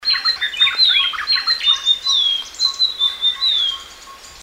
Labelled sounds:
Chestnut-breasted Nigrita (Nigrita bicolor)
- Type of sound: song
- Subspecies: brunnescens
- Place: Mount Kupe, Max's Trail, Nyasoso, Cameroon
- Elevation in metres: 1300
- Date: 2012-03-31